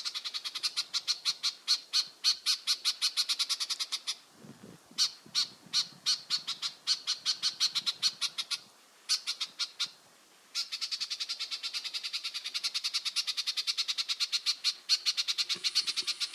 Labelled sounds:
Yemen Warbler (Curruca buryi)
- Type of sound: alarm call